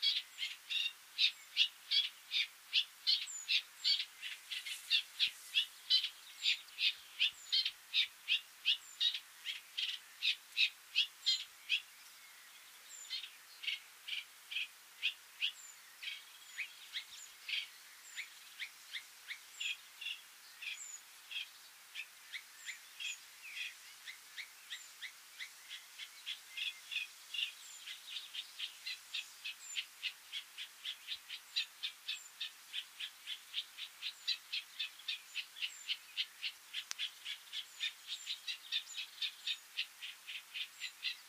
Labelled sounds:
Eurasian Reed Warbler (Acrocephalus scirpaceus)
- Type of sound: song